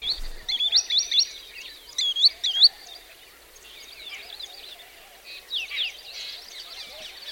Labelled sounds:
Green Sandpiper (Tringa ochropus)
- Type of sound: flight call, song
- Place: Corbett NP, Uttaranchal, India
- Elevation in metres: 600
- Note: on migration